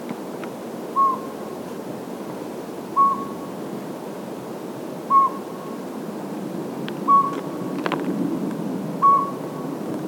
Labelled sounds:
Northern Pygmy Owl (Glaucidium californicum)
- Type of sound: song
- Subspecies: californicum
- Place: Winston Springs, San Gabriel Mountains, Los Angeles County, California, United States
- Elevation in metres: 2000
- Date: 2020-02-12 18:14